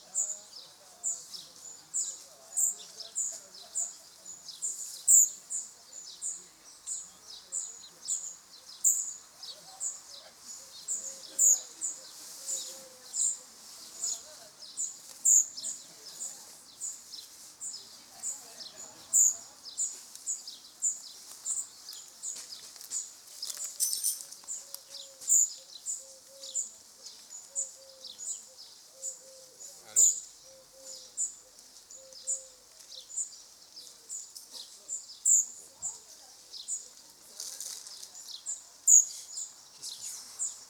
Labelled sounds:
Mediterranean Flycatcher (Muscicapa tyrrhenica)
- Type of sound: call